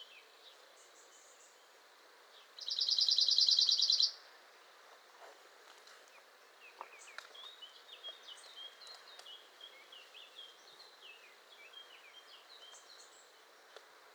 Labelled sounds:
Cirl Bunting (Emberiza cirlus)
- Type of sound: song